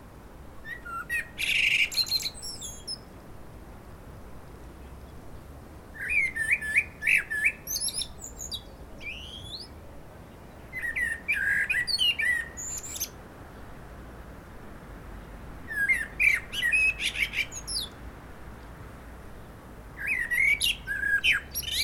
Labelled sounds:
Common Blackbird (Turdus merula)
- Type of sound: song